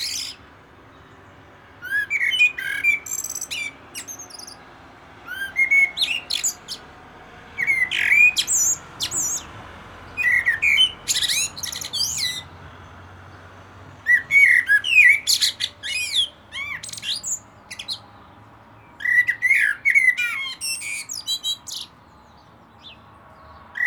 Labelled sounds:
Common Blackbird (Turdus merula)
- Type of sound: song